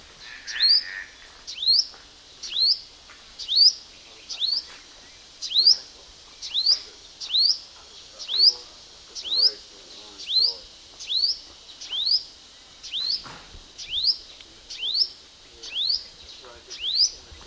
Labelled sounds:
Purple-throated Sunbird (Leptocoma sperata)
- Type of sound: call
- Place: Iwahig, Palawan, Philippines
- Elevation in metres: 80
- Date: 2015-01-28 09:00